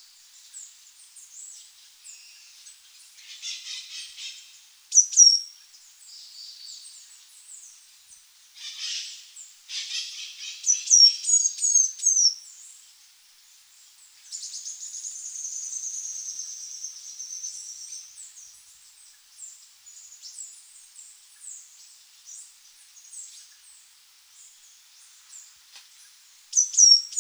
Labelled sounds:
Chestnut-headed Tanager (Thlypopsis pyrrhocoma)
- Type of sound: song